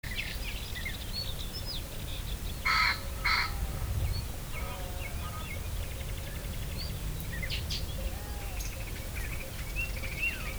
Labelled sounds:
Common Pheasant (Phasianus colchicus)
- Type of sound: song
- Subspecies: zerafschanicus
- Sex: male
- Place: Karaulbazar District, Bukhara Province, Uzbekistan
- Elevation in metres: 220
- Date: 2014-05-09 05:00